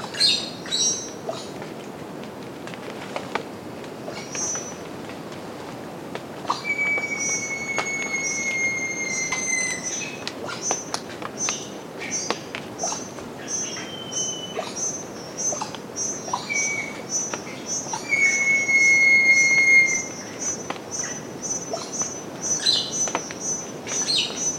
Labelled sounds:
Red-bellied Grackle (Hypopyrrhus pyrohypogaster)